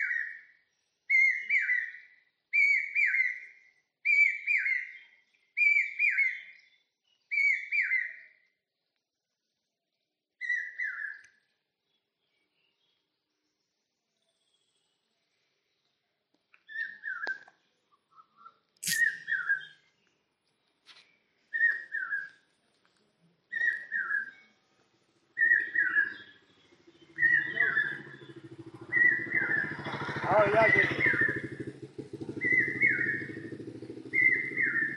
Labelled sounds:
Common Hawk-Cuckoo (Hierococcyx varius)